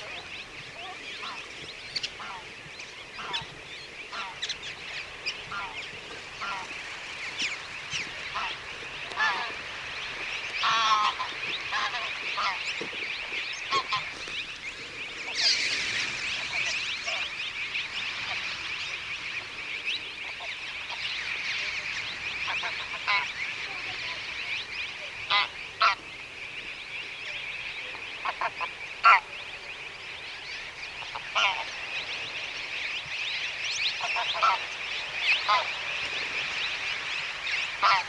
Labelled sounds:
Mongolian Finch (Bucanetes mongolicus)
- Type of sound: flight call